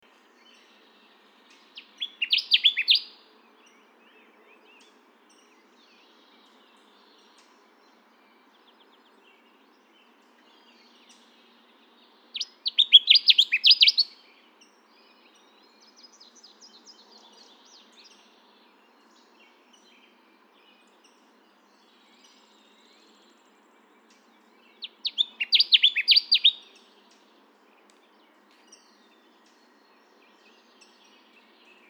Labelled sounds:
Connecticut Warbler (Oporornis agilis)
- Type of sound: song
- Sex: male
- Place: Elsen's Hill, DuPage County, Illinois, United States
- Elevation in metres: 240
- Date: 2019-05-23 06:51
- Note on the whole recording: Same bird as XC476303